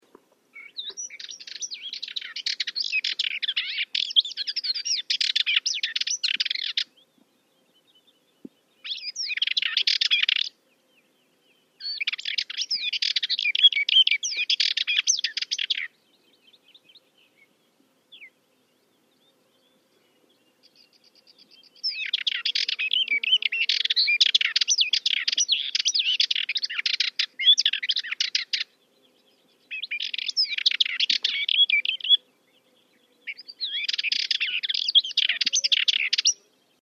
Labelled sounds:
Sardinian Warbler (Curruca melanocephala)
- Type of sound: song
- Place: La Socarrada, Bellaguarda, Catalunya, Spain
- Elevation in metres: 600
- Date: 2012-04-09 9:48